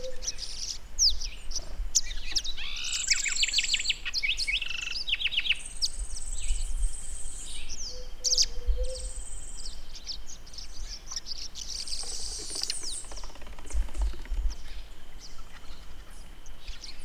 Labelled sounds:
House Wren (Troglodytes aedon)
- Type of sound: mechanical
- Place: RNA Arrierito Antioqueño, Anorí, Antioquia, Colombia
- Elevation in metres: 1650
- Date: 2011-01-28 10:35